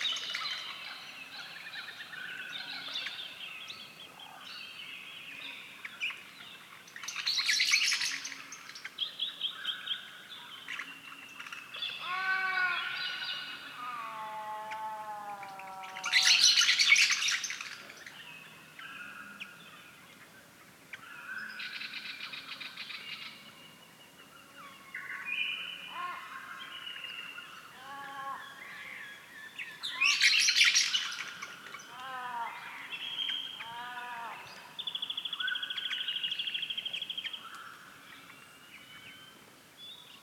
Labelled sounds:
Red-rumped Parrot (Psephotus haematonotus)